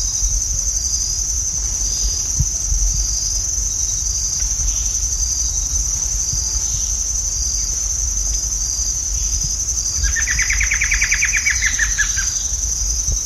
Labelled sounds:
Large-billed Antwren (Herpsilochmus longirostris)
- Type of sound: song